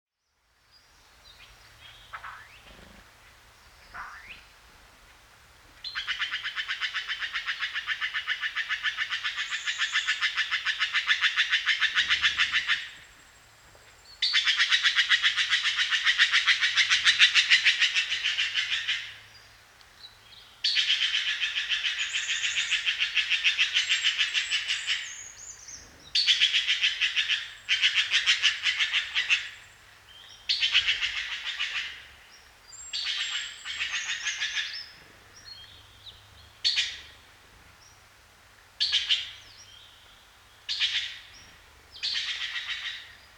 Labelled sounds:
Yellow-billed Blue Magpie (Urocissa flavirostris)
- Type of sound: call
- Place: near Mangengoth, Helambu region, Nepal
- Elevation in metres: 3300
- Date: 2023-03-09 09:00